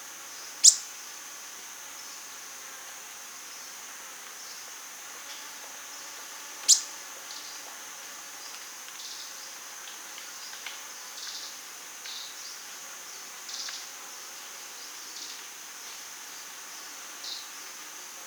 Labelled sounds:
Mrs. Gould's Sunbird (Aethopyga gouldiae)
- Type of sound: call